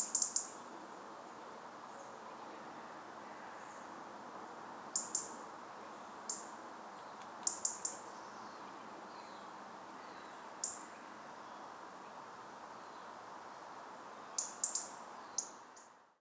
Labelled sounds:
European Robin (Erithacus rubecula)
- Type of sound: call